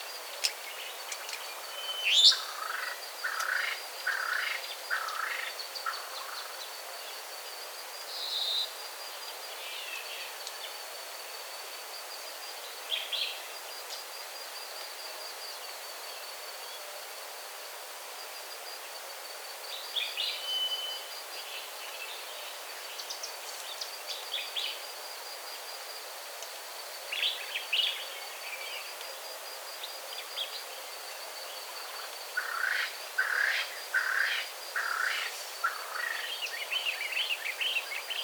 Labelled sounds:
Double-spurred Spurfowl (Pternistis bicalcaratus)
- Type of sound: song
- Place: Coagri, Quinhámel, Biombo, Guinea-Bissau
- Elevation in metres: 10
- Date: 2019-03-15 07:00